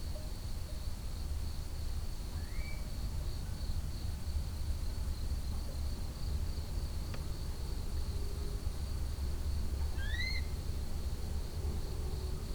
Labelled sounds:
Little Grebe (Tachybaptus ruficollis)
- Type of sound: nocturnal flight call
- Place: Lasseubetat, Pyrénées-Atlantiques, Nouvelle-Aquitaine, France
- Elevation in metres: 300
- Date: 2021-06-09 02:00